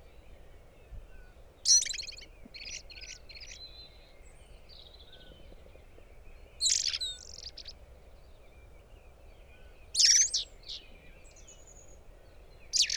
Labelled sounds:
Ring Ouzel (Turdus torquatus)
- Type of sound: song